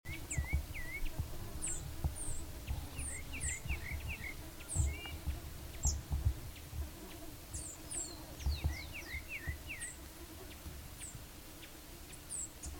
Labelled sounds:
Campina Thrush (Turdus arthuri)
- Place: PNN Chiribiquete, sararamano, Colombia
- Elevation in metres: 350
- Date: 2000-01-04